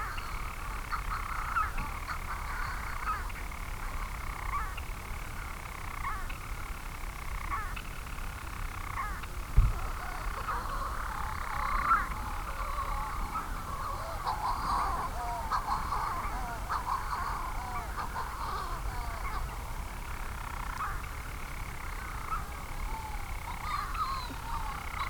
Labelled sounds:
Manx Shearwater (Puffinus puffinus)